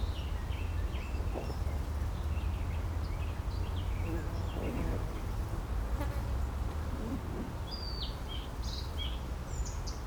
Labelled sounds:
Blyth's Reed Warbler (Acrocephalus dumetorum)
- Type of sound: song